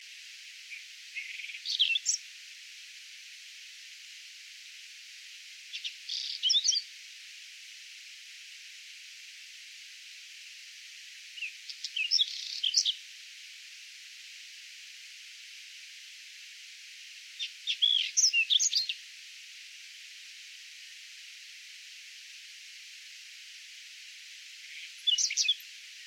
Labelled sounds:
Whinchat (Saxicola rubetra)
- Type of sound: song
- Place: Skognesset, Tromsø, Troms, Norway
- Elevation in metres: 30
- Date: 2016-05-30 23:30
- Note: White noise from small river